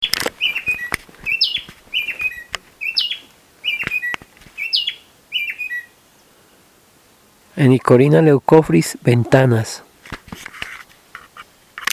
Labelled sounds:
Grey-breasted Wood Wren (Henicorhina leucophrys)
- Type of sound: song
- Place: Ventanas Jardín Antioquia, Colombia
- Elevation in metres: 2900
- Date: 2015-12-22 08:30